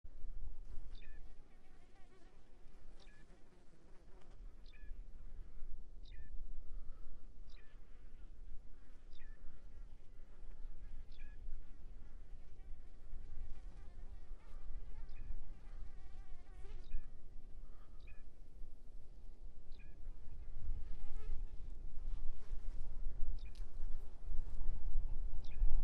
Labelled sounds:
Iberian Grey Shrike (Lanius meridionalis)
- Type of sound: begging call, call
- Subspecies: algeriensis
- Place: km 70 from Aousserd, Morocco
- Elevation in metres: 300
- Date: 2017-03-12 16:30
- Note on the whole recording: Much wind noise